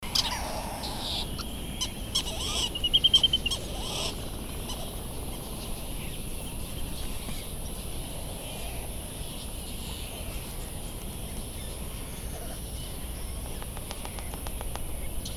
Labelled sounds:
Bonin Petrel (Pterodroma hypoleuca)
- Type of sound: call, flight call, song
- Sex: female, male
- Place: Sand Island Midway Atoll, United States
- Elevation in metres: 20
- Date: 2012-03-13 20:25
- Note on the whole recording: Bonin Petrels ... open mics ... very close laysan pair